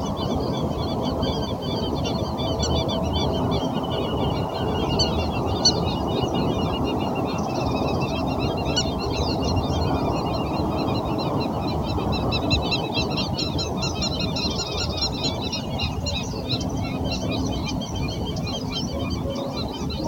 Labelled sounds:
River Lapwing (Vanellus duvaucelii)